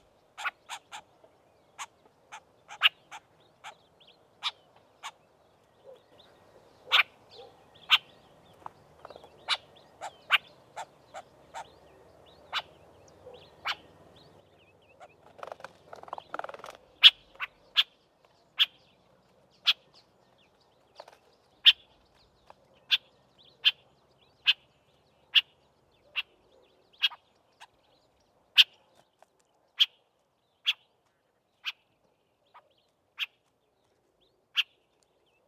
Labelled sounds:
Southern Tchagra (Tchagra tchagra)
- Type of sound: call